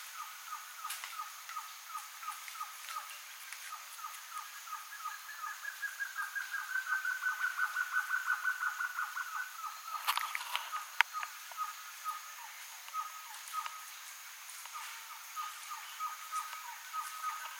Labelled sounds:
Guianan Trogon (Trogon violaceus)
- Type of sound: call